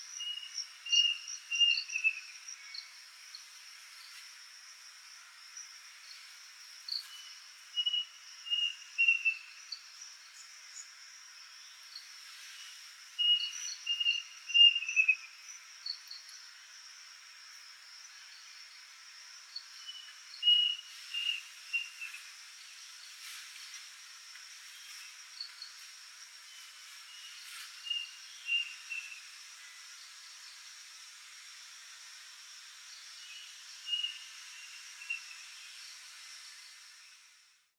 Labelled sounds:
Plaintive Cuckoo (Cacomantis merulinus)
- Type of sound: song